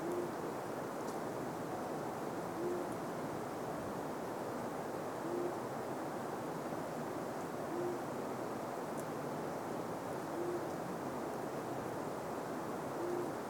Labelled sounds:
Long-eared Owl (Asio otus)
- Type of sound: song